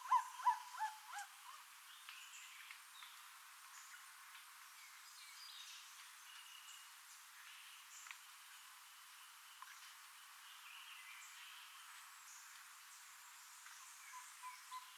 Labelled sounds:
Short-tailed Antthrush (Chamaeza campanisona)
- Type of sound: song